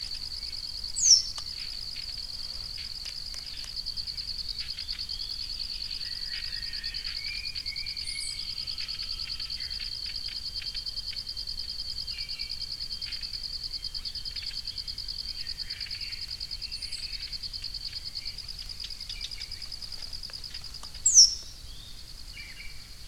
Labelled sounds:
Fan-tailed Warbler (Basileuterus lachrymosus)